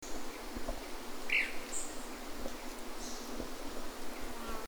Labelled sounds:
Olivaceous Elaenia (Elaenia mesoleuca)
- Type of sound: call
- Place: Sucupira - Santa Cruz Cabrália, Bahia, Brazil
- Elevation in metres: 80
- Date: 2017-05-09 07:00
- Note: FCF2358 - Fonoteca Casa da Floresta